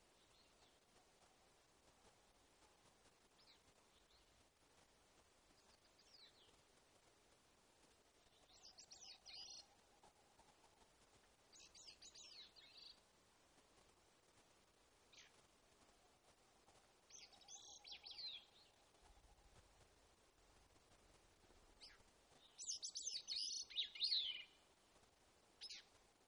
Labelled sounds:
Grey-cheeked Thrush (Catharus minimus)
- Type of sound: song
- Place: Nutuvukti Lake North, Alaska, United States
- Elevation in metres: 206
- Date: 2014-07-08